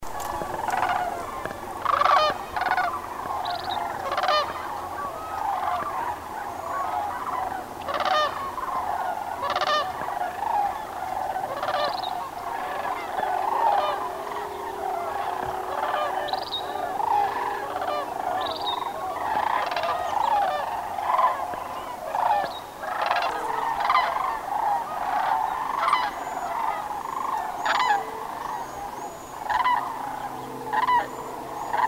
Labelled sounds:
Sandhill Crane (Antigone canadensis)
- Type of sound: call
- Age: juvenile
- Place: Blythe Ferry Goose Management Area, Birchwood, Tennessee, United States
- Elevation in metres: 150
- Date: 2011-01-16
- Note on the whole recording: About 7,000 birds counted today, the high pitched whistle is from juvenile birds